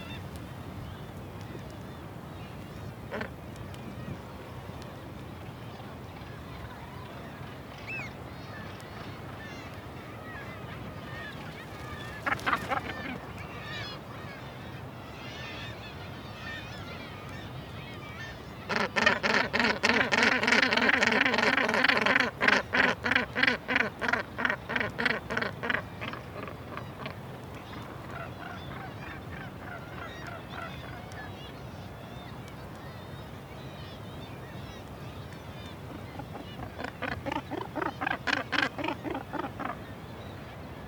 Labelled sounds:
Northern Gannet (Morus bassanus)
- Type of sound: call